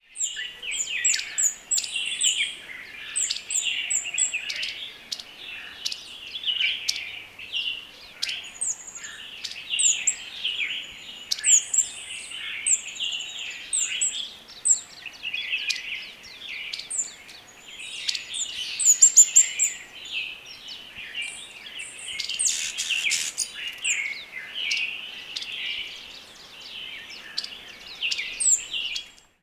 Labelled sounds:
Mauritius Fody (Foudia rubra)
- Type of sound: call
- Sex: female, male
- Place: Alexandra Falls, Black River Gorges National Park, Savanne District, Mauritius
- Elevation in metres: 650
- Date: 2017-10-03 09:40